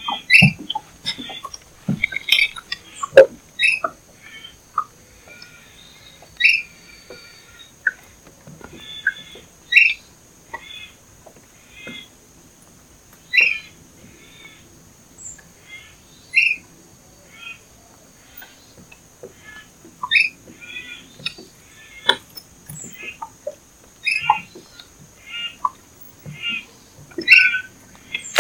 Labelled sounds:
Short-crested Flycatcher (Myiarchus ferox)
- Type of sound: alarm call